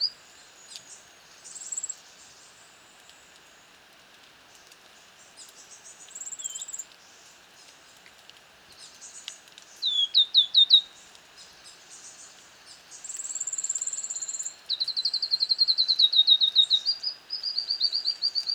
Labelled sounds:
Scrubtit (Acanthornis magna)
- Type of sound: call